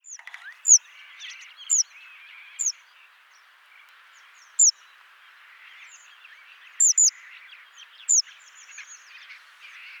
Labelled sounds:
Eastern Yellow Wagtail (Motacilla tschutschensis)
- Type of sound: alarm call
- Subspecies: taivana
- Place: San Tin Fishponds, New Territories, Hong Kong, China
- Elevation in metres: 10
- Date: 2021-01-15 09:00
- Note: Perched in area of fish ponds, agitated at my presence. Normalised, 24dB HP filter at 1,500Hz